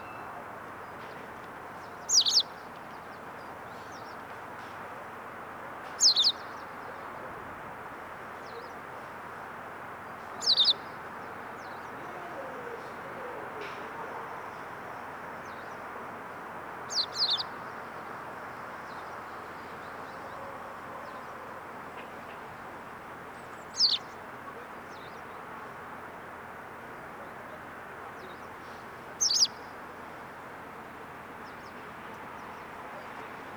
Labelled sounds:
White Wagtail (Motacilla alba)
- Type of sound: call